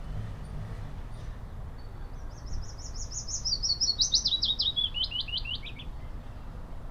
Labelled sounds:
Willow Warbler (Phylloscopus trochilus)
- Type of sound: song
- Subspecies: trochilus
- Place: Arrondissement de Nivelles (near Ottignies-Louvain-la-Neuve), Brabant Wallon, Région Wallonne, Belgium
- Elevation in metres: 110
- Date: 2023-05-15 09:30